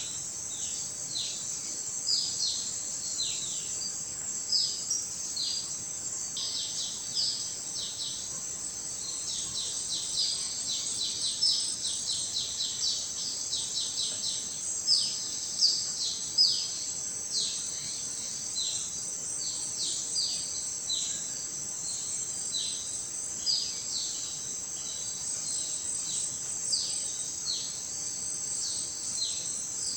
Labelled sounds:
Dot-winged Antwren (Microrhopias quixensis)
- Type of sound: song